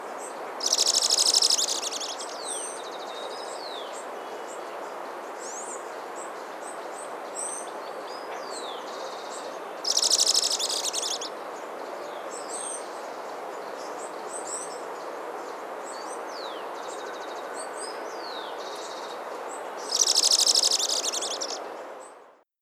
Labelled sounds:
Black Flowerpiercer (Diglossa humeralis)
- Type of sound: song
- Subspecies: humeralis
- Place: Jardin Botanico, Bogotá, Colombia
- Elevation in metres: 2600
- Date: 2018-07-03 07:00